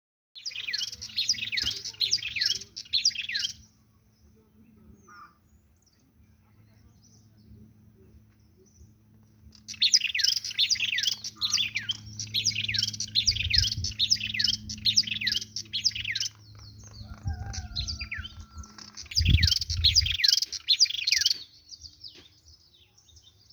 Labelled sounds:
Hunter's Cisticola (Cisticola hunteri)
- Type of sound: aberrant, call, song
- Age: adult
- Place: Akheri, Meru, Arusha Region, Tanzania
- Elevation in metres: 1600
- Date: 2021-02-06 08:30
- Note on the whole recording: The birding was collecting nest material